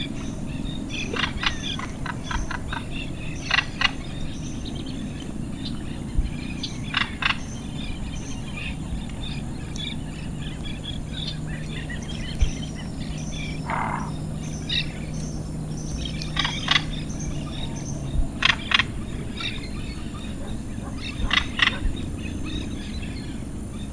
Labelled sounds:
Crested Caracara (Caracara plancus)
- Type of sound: song
- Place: Nhamundá, Amazonas, Brazil
- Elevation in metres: 0
- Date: 2017-03-04 07:30